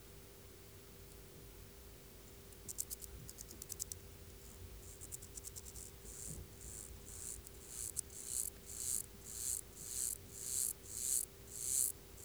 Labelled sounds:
Mottled Grasshopper (Myrmeleotettix maculatus)